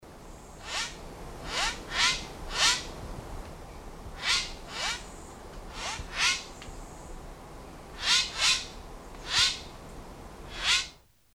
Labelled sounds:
Black-collared Jay (Cyanolyca armillata)
- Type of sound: alarm call
- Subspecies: quindiuna
- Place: Finca Yerbabuenal (sobre Toche), canon del rio Toche, Tolima, Ecuador
- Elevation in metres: 2400
- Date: 1998-06-22 16:30